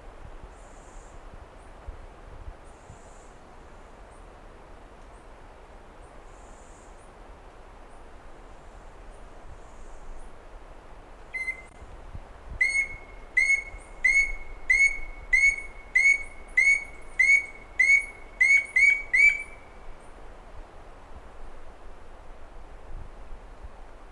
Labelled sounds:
Chestnut-naped Antpitta (Grallaria nuchalis)